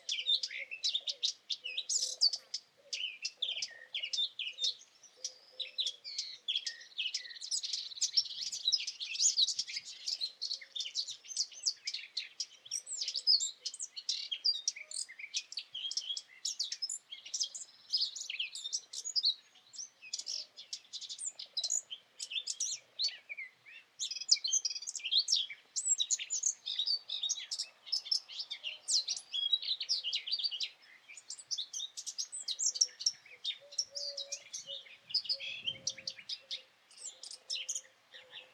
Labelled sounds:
Eurasian Blackcap (Sylvia atricapilla)